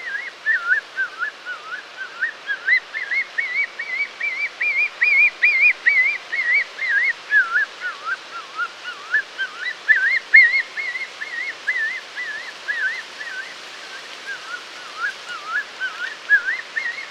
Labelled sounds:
Crowned Eagle (Stephanoaetus coronatus)
- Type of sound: song